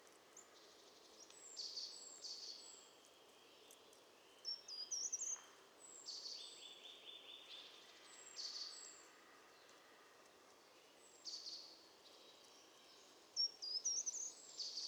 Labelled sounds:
Short-toed Treecreeper (Certhia brachydactyla)
- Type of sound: call, flight call, song
- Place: Ville-d'Avray, Hauts-de-Seine, Île-de-France, France
- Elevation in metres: 130
- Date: 2020-03-28 10:00